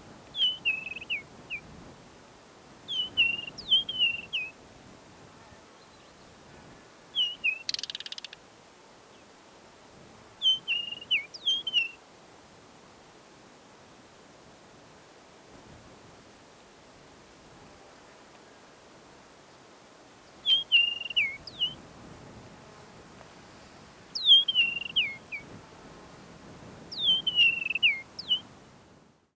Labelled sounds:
Desert Wheatear (Oenanthe deserti)
- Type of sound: song